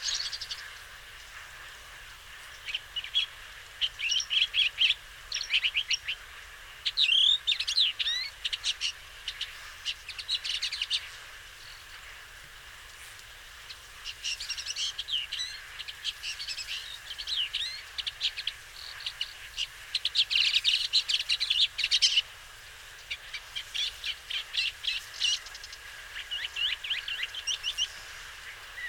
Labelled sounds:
Woodchat Shrike (Lanius senator)